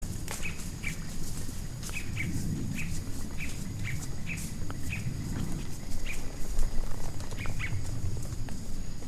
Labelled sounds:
Spot-backed Antwren (Herpsilochmus dorsimaculatus)
- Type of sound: call
- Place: Mitu, Vaupes, Colombia
- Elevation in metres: 170
- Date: 2012-01-06 07:00
- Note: Calls from a small flock, presumably a family party